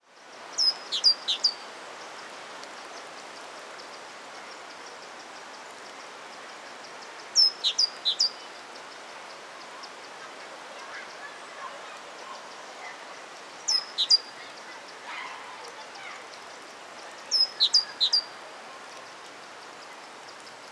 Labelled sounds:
Great Tit (Parus major)
- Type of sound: alarm call
- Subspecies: excelsus
- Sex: female
- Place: Centre de Camping, Ain Soltane, Ghardimaou, Gouvernorat de Jendouba, Tunisia
- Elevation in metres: 750
- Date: 2016-02-23 11:30
- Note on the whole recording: Same bird as XC310226. European Chaffinch in the background at 00:21. High-pass filtered (1500Hz, 6dB)